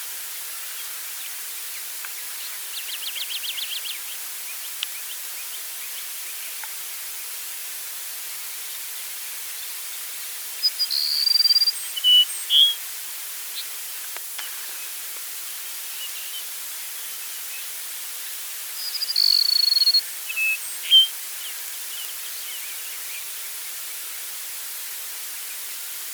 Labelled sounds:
Cassin's Sparrow (Peucaea cassinii)
- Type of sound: song